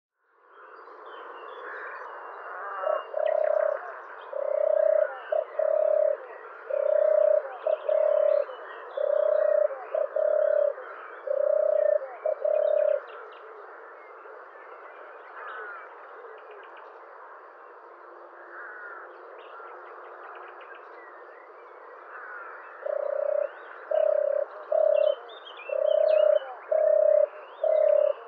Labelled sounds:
European Turtle Dove (Streptopelia turtur)
- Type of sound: song
- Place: Villars-les-Dombes, Ain, Rhône-Alpes, France
- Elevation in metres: 280
- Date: 2011-05-21